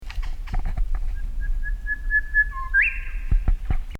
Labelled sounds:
Grey Shrikethrush (Colluricincla harmonica)
- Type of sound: song
- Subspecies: harmonica
- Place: Mogo Creek, Yengo National Park, New South Wales, Australia
- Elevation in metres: 240